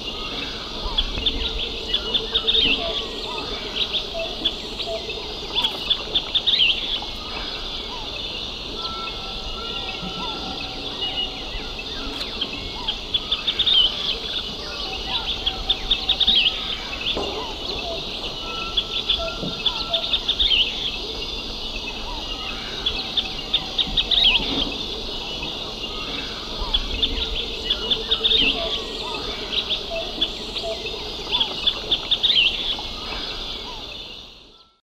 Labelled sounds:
Grey-capped Flycatcher (Myiozetetes granadensis)
- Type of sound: dawn song